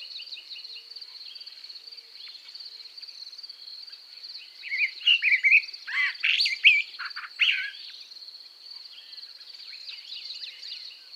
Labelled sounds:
Curve-billed Thrasher (Toxostoma curvirostre)
- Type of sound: song